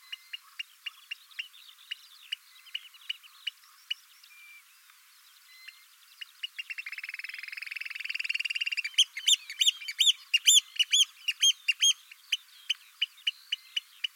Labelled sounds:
Eurasian Oystercatcher (Haematopus ostralegus)
- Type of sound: song